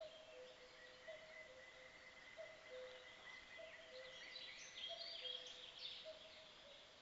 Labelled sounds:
Grey-headed Woodpecker (Picus canus)
- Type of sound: song
- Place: Medvedevskiy rayon, Mari El Republic, Russian Federation
- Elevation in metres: 80
- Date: 2013-05-20 06:00